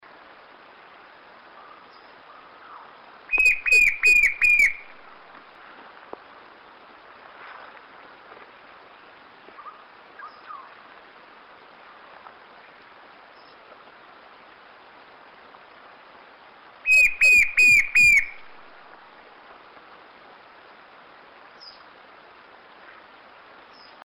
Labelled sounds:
White-shouldered Fire-eye (Pyriglena leucoptera)
- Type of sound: song
- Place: Gleba maior Reserva Biológica Estadual do Sassafrás, Doutor Pedrinho, Santa Catarina, Brazil
- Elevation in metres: 920
- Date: 2008-04-04